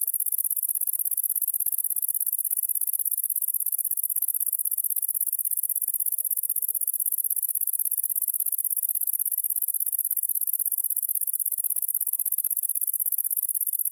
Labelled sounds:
Great Green Bush-cricket (Tettigonia viridissima)
- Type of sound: calling song